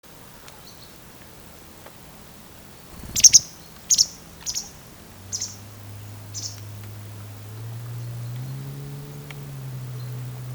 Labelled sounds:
White Wagtail (Motacilla alba)
- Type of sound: flight call
- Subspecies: alba
- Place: Yurinskiy Rayon, Mari El Republic, Russian Federation
- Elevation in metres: 70
- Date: 2019-08-21 10:30